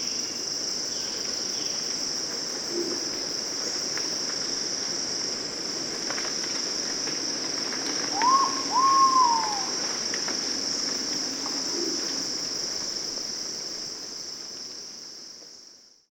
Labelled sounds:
Ivory-breasted Pitta (Pitta maxima)
- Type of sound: song